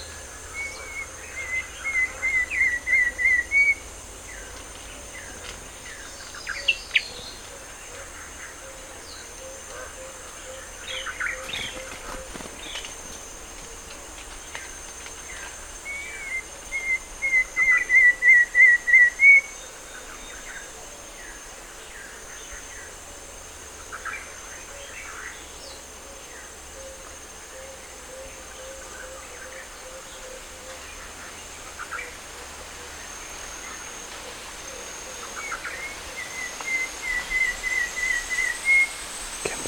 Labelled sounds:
Kemp's Longbill (Macrosphenus kempi)
- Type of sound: song